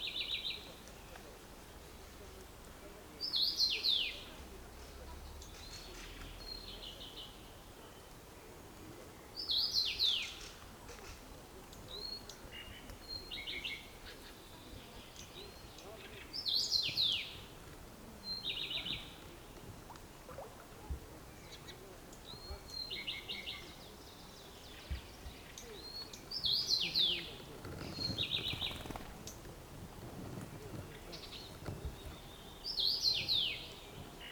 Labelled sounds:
Common Rosefinch (Carpodacus erythrinus)
- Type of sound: song